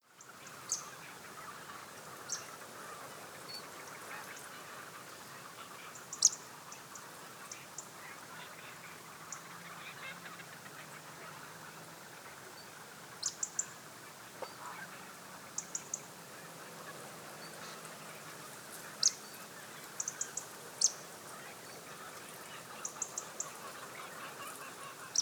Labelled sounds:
Pied Kingfisher (Ceryle rudis)
- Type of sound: call
- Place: Yumurtalık Lagünleri Milli Parkı (Halep çamı ormanı), Adana, Turkey
- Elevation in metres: 0
- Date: 2020-12-13 13:25